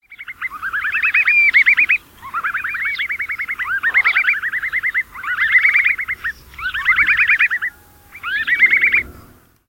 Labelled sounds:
Afghan Babbler (Argya huttoni)
- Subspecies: salvadorii
- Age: juvenile
- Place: Abdali Farms, Kuwait
- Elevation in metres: 30
- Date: 2008-04-05 07:00